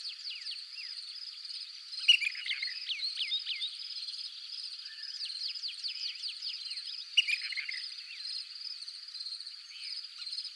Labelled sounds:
Ash-throated Flycatcher (Myiarchus cinerascens)
- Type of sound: dawn song